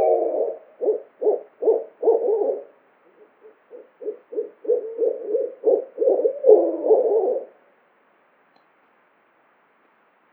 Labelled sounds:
Barred Owl (Strix varia)
- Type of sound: song